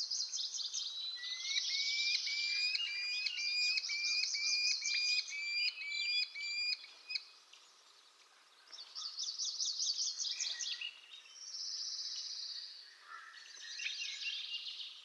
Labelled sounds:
Merlin (Falco columbarius)
- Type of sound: call